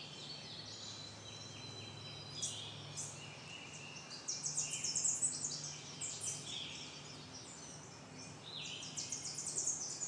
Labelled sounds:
Tennessee Warbler (Leiothlypis peregrina)
- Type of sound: song